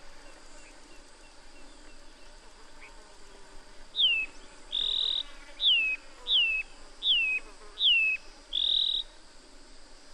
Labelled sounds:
Rufous-rumped Lark (Pinarocorys erythropygia)
- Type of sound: song